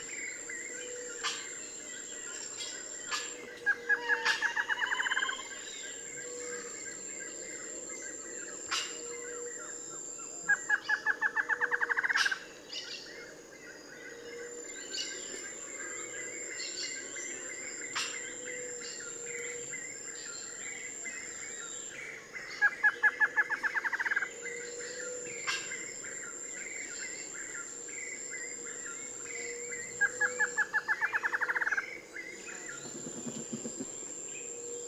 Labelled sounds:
Crested Oropendola (Psarocolius decumanus)